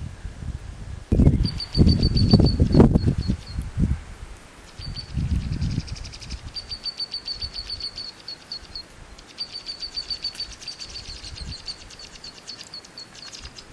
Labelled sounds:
Karoo Prinia (Prinia maculosa)